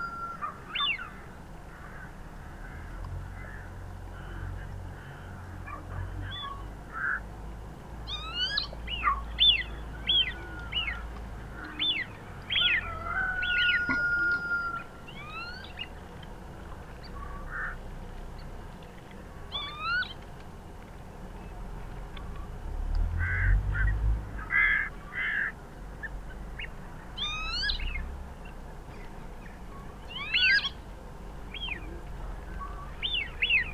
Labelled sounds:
Northern Lapwing (Vanellus vanellus)
- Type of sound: flight call